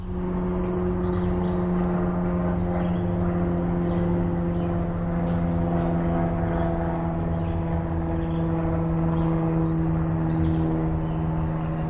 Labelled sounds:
American Redstart (Setophaga ruticilla)
- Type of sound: song
- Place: Ile Sainte-Hélène, Canada
- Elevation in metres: 10
- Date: 2015-05-17 10:00
- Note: should listen to it again